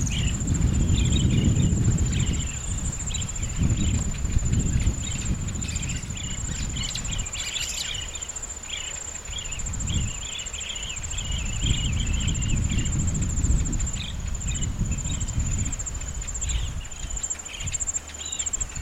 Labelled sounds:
White-throated Bee-eater (Merops albicollis)